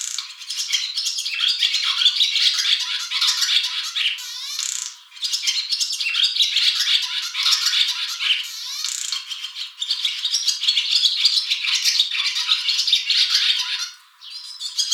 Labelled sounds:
Barn Swallow (Hirundo rustica)